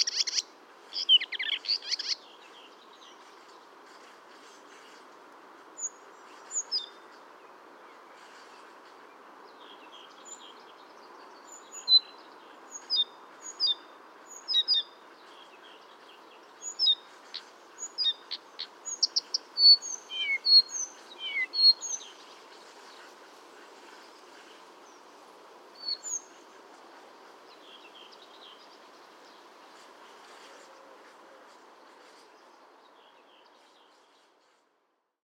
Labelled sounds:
Blyth's Reed Warbler (Acrocephalus dumetorum)